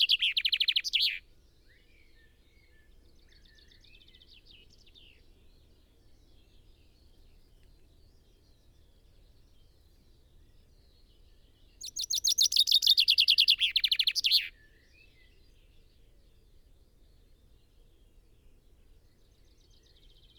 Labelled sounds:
Common Chaffinch (Fringilla coelebs)
- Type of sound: song